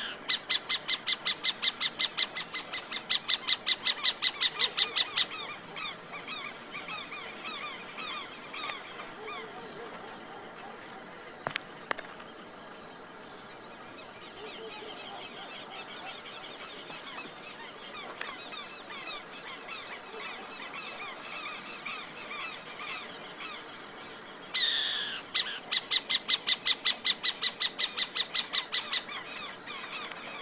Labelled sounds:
Burrowing Owl (Athene cunicularia)